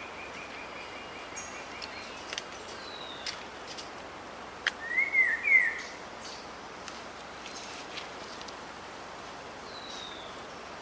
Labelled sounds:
Slate-colored Grosbeak (Saltator grossus)
- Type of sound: song